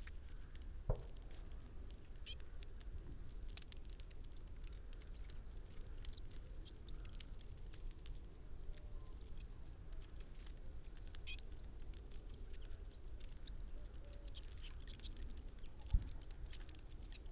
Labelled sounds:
Eurasian Blue Tit (Cyanistes caeruleus)